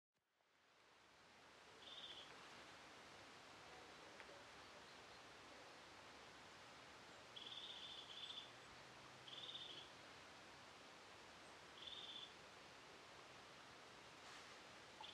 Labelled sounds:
European Crested Tit (Lophophanes cristatus)
- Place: Weilheim-Schongau (near Schongau), Oberbayern, Bayern, Germany
- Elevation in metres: 700
- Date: 2022-12-25 15:00
- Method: in the hand